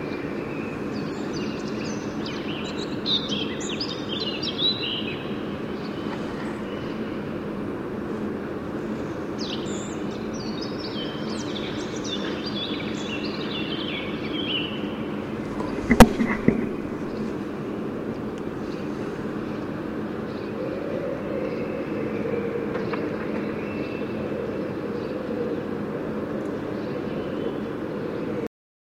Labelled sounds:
Eurasian Blackcap (Sylvia atricapilla)
- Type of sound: song